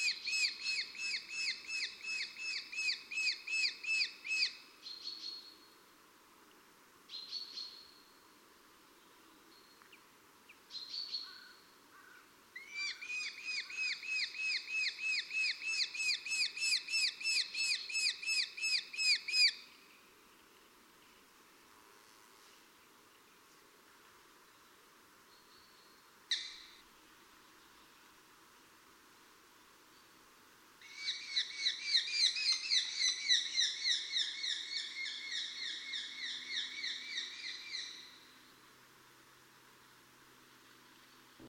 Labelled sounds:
Eurasian Hobby (Falco subbuteo)
- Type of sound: begging call